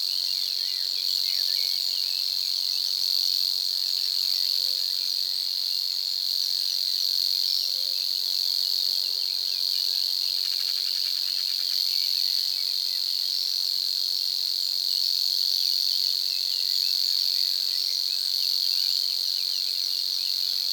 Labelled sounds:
Savi's Warbler (Locustella luscinioides)